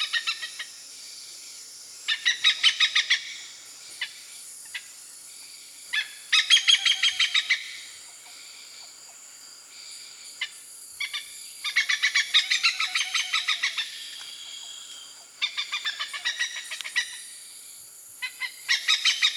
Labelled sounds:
Oriental Pied Hornbill (Anthracoceros albirostris)
- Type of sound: call